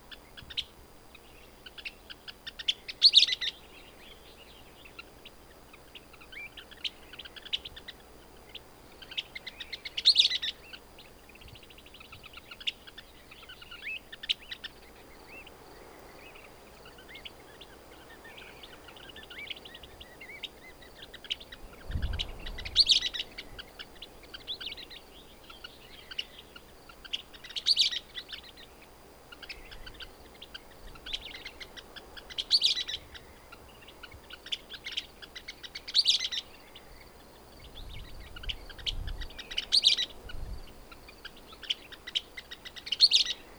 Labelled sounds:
Western Kingbird (Tyrannus verticalis)
- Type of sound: dawn song